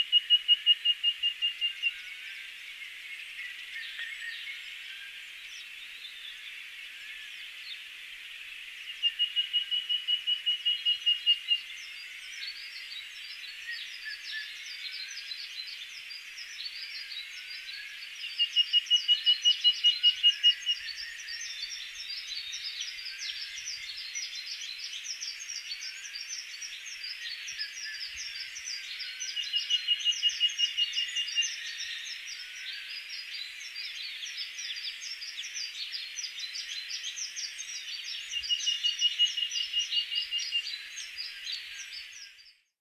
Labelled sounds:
Rufous-breasted Antpitta (Grallaricula leymebambae)
- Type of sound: song